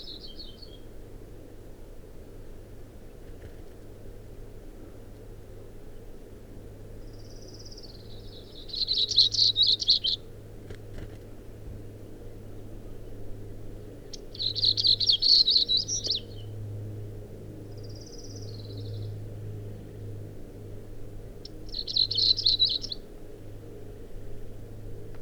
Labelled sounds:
Black-throated Grey Warbler (Setophaga nigrescens)